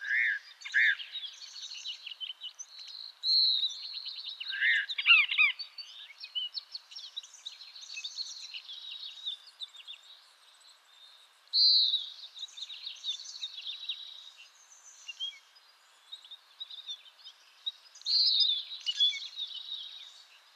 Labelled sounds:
Cassin's Kingbird (Tyrannus vociferans)
- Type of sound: call